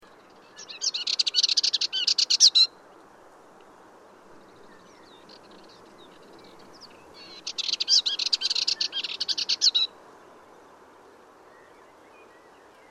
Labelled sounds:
Sardinian Warbler (Curruca melanocephala)
- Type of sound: song
- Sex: male
- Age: adult
- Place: Collbató, El Baix Llobregat, Catalunya, Spain
- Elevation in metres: 360
- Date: 2021-04-17 09:00